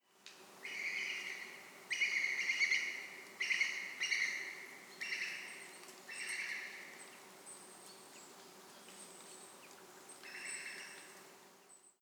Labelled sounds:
Iberian Green Woodpecker (Picus sharpei)
- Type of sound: flight call
- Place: Puilaurens, Aude, Occitanie, France
- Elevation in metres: 950
- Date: 2020-10-31 10:00